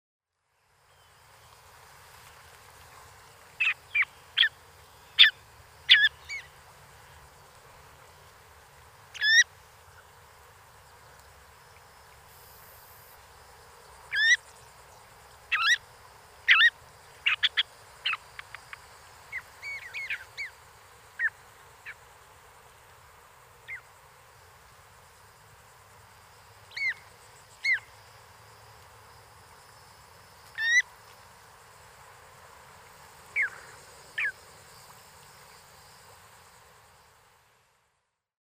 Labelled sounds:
Stilt Sandpiper (Calidris himantopus)
- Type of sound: call
- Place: Biolab Road, Canaveral National Seashore, Brevard County, Florida, United States
- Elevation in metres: 0
- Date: 2013-07-25 10:36
- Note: two birds on shore